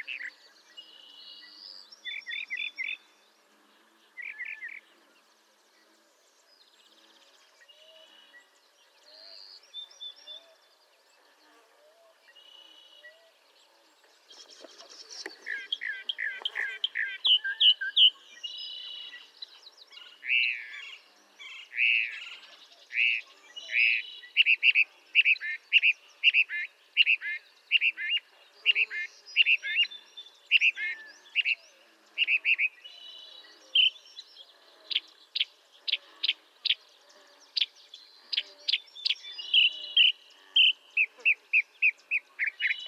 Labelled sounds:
Northern Mockingbird (Mimus polyglottos)
- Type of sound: song